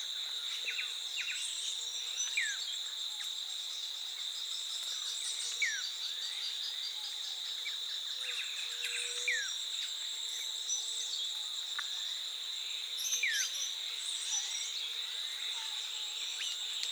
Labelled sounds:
Large Elaenia (Elaenia spectabilis)
- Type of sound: call